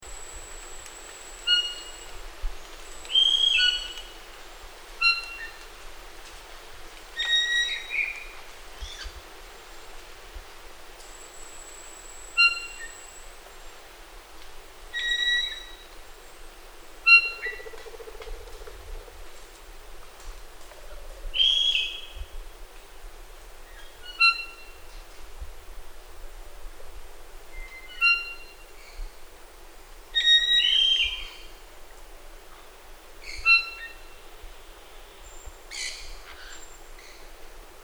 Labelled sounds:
White-bellied Parrot (Pionites leucogaster)
- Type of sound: song
- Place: Rebio do Gurupi, Brazil
- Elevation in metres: 40
- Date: 2017-12-09 06:00